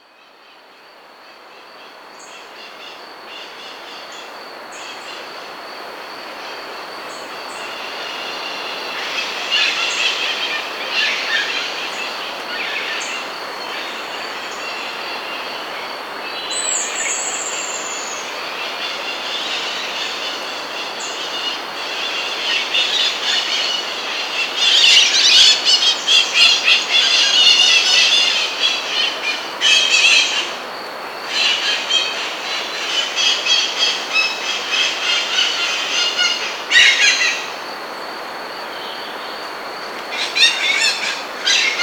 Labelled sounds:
Scarlet-fronted Parakeet (Psittacara wagleri)
- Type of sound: flight call
- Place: Alto Bonito, Cañón del río Barbas, Vereda Cruces, Filandia, Quindío, Colombia
- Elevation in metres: 1850
- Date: 2009-03-21 08:34
- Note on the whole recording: OHM055B2944